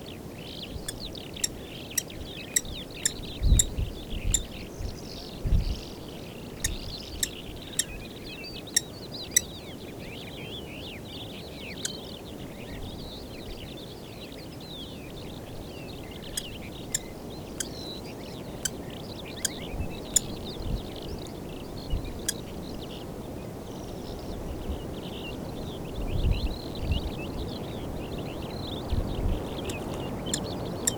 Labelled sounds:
Common Kestrel (Falco tinnunculus)